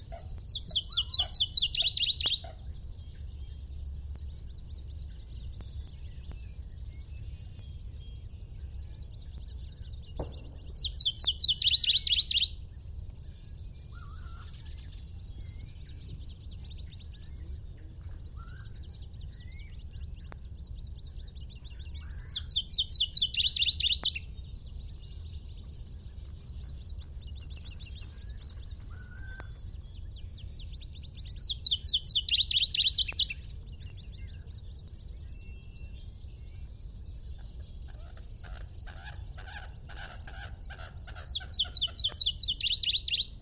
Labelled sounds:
Black-polled Yellowthroat (Geothlypis speciosa)
- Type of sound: song
- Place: Ciénegas del Lerma, México, Mexico
- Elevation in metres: 2600
- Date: 2015-06-21 09:00